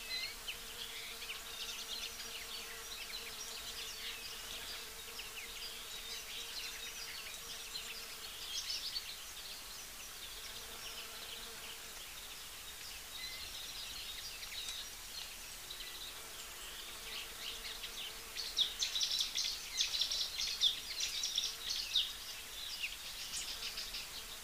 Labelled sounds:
Common Linnet (Linaria cannabina)